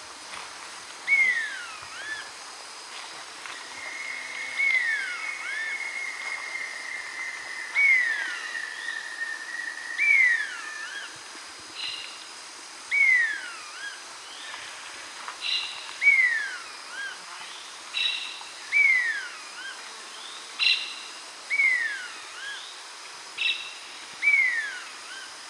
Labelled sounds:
Dusky-tailed Flatbill (Ramphotrigon fuscicauda)
- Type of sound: call